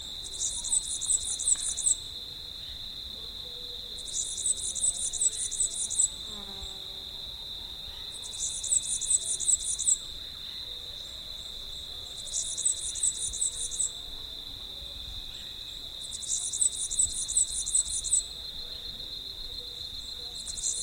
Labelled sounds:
Bananaquit (Coereba flaveola)
- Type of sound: song
- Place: Tena, Laguna de pedro palo, Cundinamarca, Colombia
- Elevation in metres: 2000
- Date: 2005-08-22 6:10